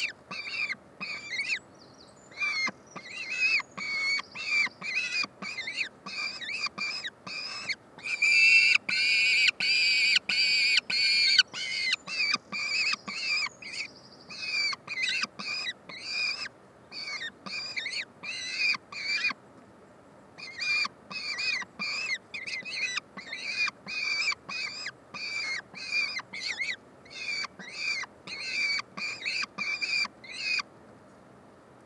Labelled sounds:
Peregrine Falcon (Falco peregrinus)
- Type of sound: begging call